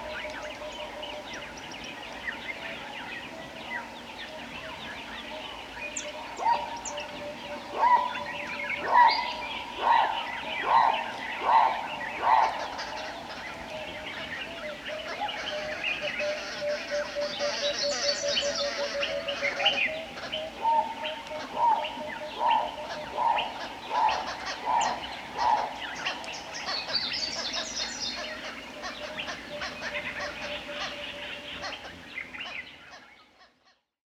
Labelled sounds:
Schalow's Turaco (Tauraco schalowi)
- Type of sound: call